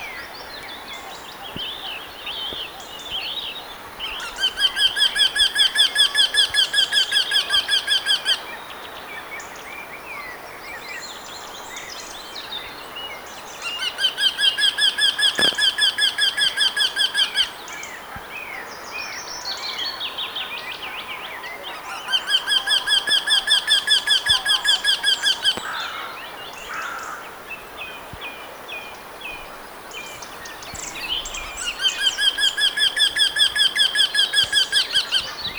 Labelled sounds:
Eurasian Wryneck (Jynx torquilla)
- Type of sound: song